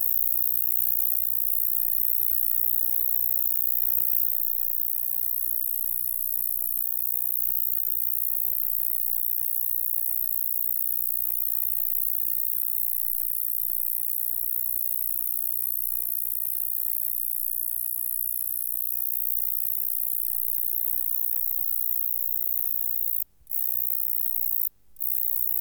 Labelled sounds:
Ambitious Meadow Bush-cricket (Roeseliana ambitiosa)
- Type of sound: calling song